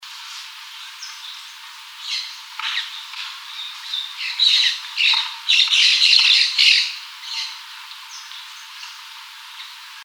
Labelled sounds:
Maroon-tailed Parakeet (Pyrrhura melanura)
- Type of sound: call
- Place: Maloca Comunidad Guacamayo / Araracuara - Caquetá, CO, Colombia
- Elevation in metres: 120
- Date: 2022-02-12 07:00